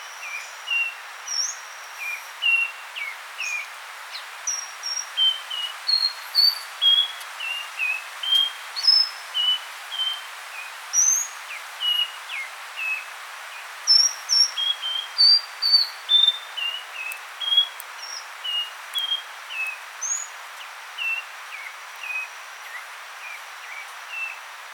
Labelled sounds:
Northern Nightingale-Wren (Microcerculus philomela)
- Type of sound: song
- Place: Arenal, Alajuela, Costa Rica
- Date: 2019-01-03 15:55
- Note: First bout of song is incomplete, I was unable to capture the first few notes